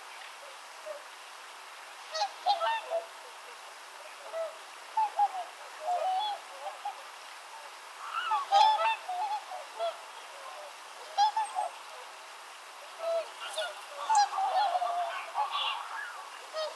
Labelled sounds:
Whooper Swan (Cygnus cygnus)